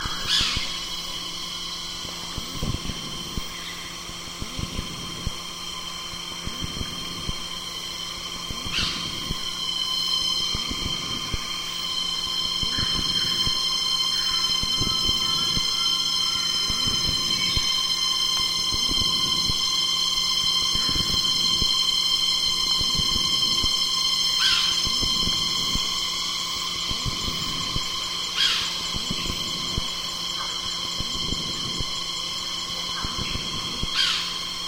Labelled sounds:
Long-billed Honeyeater (Melilestes megarhynchus)
- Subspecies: vagans
- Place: Dabra, Southern Mamberamo basin, Papua, Indonesia
- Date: 2000-09-14 08:15